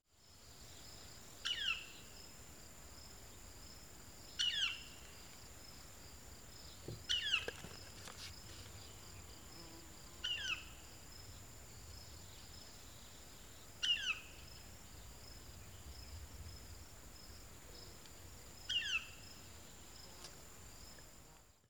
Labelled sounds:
Northern Flicker (Colaptes auratus)
- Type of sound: song
- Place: Carrizo Canyon, Baca County, Colorado, United States
- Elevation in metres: 1500
- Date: 2016-06-09 20:01